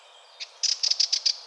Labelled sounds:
Sardinian Warbler (Curruca melanocephala)
- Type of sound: call
- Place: Arrondissement d'Ajaccio (near Ocana), Corse-du-Sud, Corse, France
- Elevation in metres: 180
- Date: 2023-08-21 06:17
- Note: Nocmig : enregistreur Zoom H5, micros omnidirectionnels (stéréo), high pass filter 500 Hz Habitat : maquis, pâtures SNR : 35 dB (ISO/ITU)